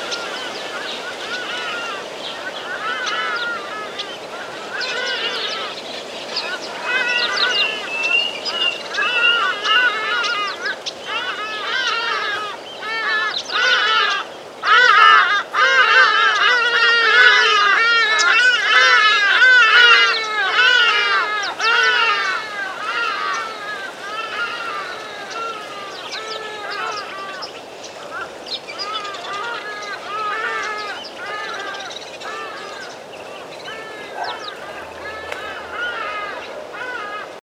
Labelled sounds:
Hadada Ibis (Bostrychia hagedash)
- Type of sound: call